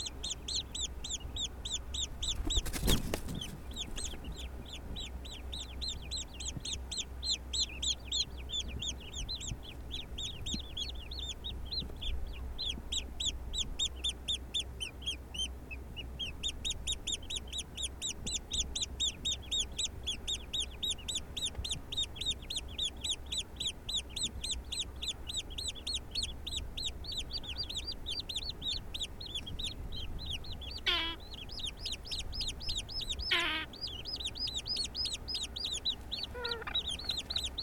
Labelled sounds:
European Storm Petrel (Hydrobates pelagicus)
- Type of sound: call, song
- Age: adult, juvenile
- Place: Arrondissement de Brest (near Le Conquet), Finistere, Brittany, France
- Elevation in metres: 0
- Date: 2022-08-05 04:17
- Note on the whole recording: With sound of an adult landing on me